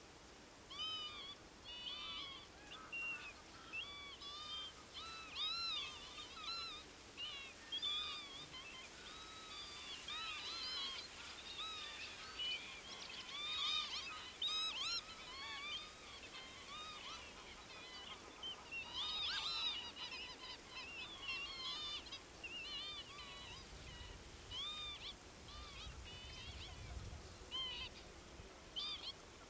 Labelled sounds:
Northern Lapwing (Vanellus vanellus)
- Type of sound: call
- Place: Gmina Krzywiń (near Jerka), Kościan County, Greater Poland Voivodeship, Poland
- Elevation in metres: 70
- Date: 2021-08-10 09:45